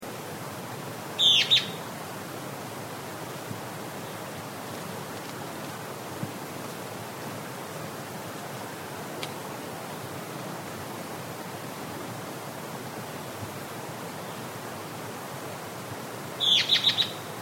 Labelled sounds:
Euler's Flycatcher (Lathrotriccus euleri)
- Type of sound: alarm calls?
- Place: Río Achirales, Tariquia, Tarija, Bolivia
- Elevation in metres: 1730
- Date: 1992-10-03 15:00